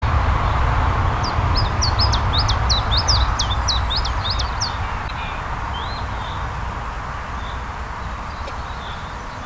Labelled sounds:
Common Chiffchaff (Phylloscopus collybita)
- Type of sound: song
- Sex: male
- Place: Beloretskiy rayon, Respublika Bashkortostan, Russian Federation
- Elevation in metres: 440
- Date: 2016-05-07 06:30